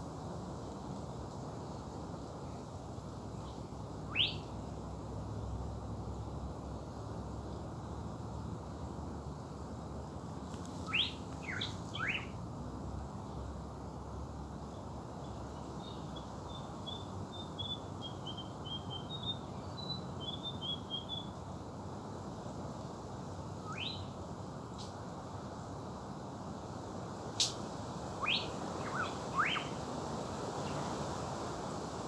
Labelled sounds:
White-breasted Whistler (Pachycephala lanioides)
- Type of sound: call